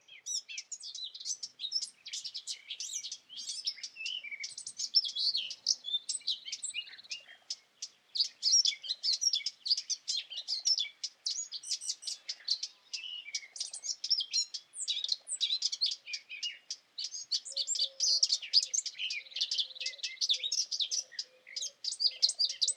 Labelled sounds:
Eurasian Blackcap (Sylvia atricapilla)
- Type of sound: song, subsong
- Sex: male
- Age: adult
- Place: Marigny-le-Cahouët, Côte-d'Or, Bourgogne-Franche-Comté, France
- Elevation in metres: 300
- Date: 2021-03-27 08:15